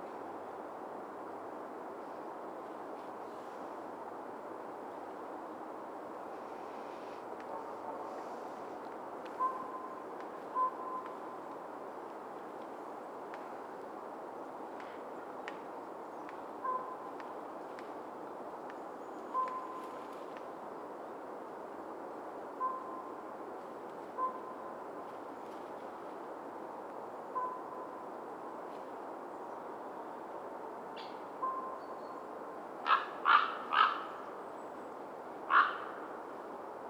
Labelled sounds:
Northern Raven (Corvus corax)
- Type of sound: call